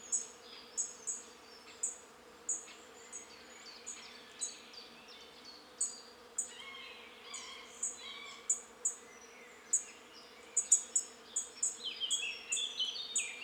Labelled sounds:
Hawfinch (Coccothraustes coccothraustes)
- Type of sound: begging call